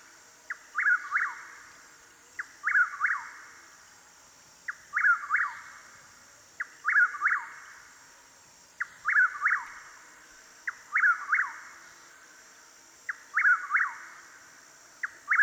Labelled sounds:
Chuck-will's-widow (Antrostomus carolinensis)
- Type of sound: song